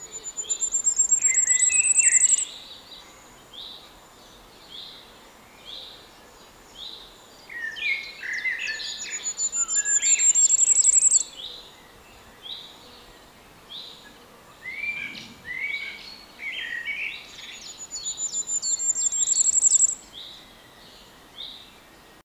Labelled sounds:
Common Firecrest (Regulus ignicapilla)
- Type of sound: song